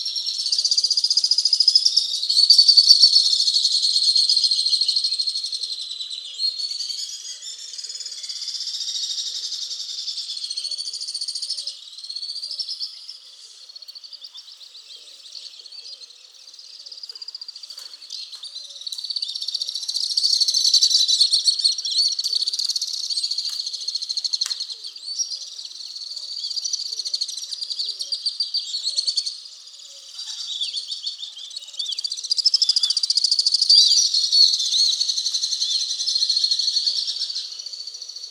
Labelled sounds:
Alpine Swift (Tachymarptis melba)